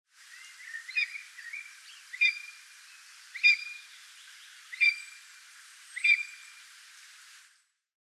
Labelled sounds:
Lesser Spotted Eagle (Clanga pomarina)
- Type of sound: alarm call
- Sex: female
- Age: adult
- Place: Gmina Fredropol (near Kalwaria Pacławska), przemyski, Województwo podkarpackie, Poland
- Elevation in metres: 340
- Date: 2017-05-04 13:00
- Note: Female on approaching Goshawk